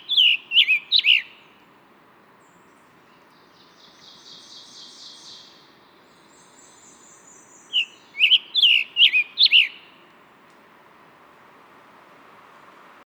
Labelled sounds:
Scarlet Tanager (Piranga olivacea)